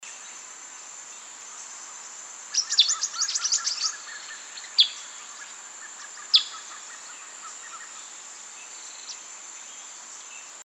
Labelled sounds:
Oriental Pied Hornbill (Anthracoceros albirostris)
- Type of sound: song
- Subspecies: convexus
- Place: North Siberut, Kepulauan Mentawai, West Sumatra, Indonesia
- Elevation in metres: 50
- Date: 2019-08-24 08:20